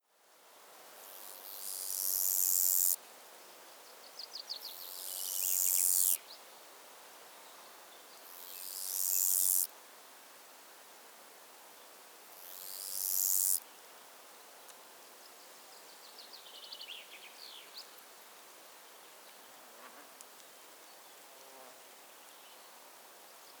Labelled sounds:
Stenobothrus nigromaculatus
- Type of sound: calling song
- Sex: male
- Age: adult
- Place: Sauclières, Aveyron, Occitanie, France
- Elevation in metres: 1100
- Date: 2019-06-22 13:30